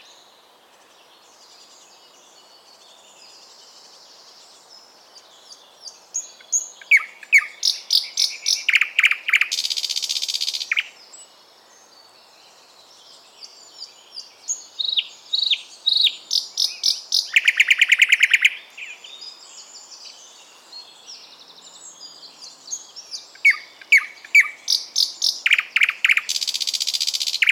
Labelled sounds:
Thrush Nightingale (Luscinia luscinia)
- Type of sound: song